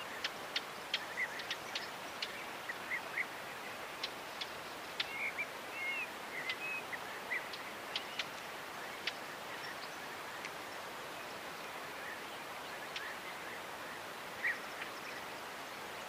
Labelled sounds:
Eastern Subalpine Warbler (Curruca cantillans)